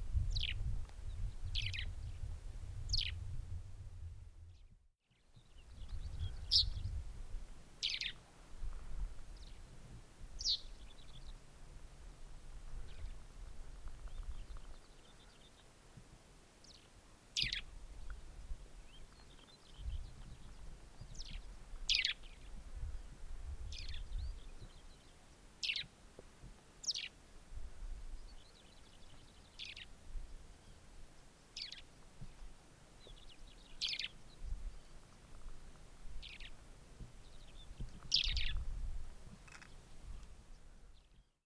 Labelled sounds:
Asian Short-toed Lark (Alaudala cheleensis)
- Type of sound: call